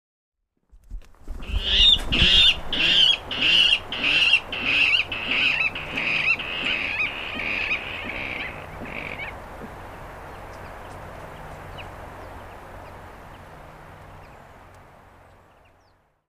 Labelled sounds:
Water Rail (Rallus aquaticus)
- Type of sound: call, song
- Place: Friedhof der Namenlosen, Duene, Heligoland, Schleswig-Holstein, Germany
- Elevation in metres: 0
- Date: 2012-10-18 08:26
- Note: Migrant bird skulking in an area of dense sea buckthorn. At least four birds present, frequently calling out or answering other water rails calls. Recording equipment: Sennheiser ME67, sound devices 702